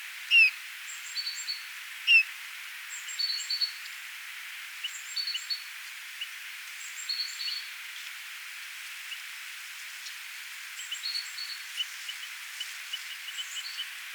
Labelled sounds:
Eurasian Bullfinch (Pyrrhula pyrrhula)
- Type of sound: call, flight call
- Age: adult
- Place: Alter Flugplatz in Frankfurt-Bonames (near Frankfurt am Main), Darmstadt, Hessen, Germany
- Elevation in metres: 100
- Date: 2020-02-18 10:50
- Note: 3 perched birds taking off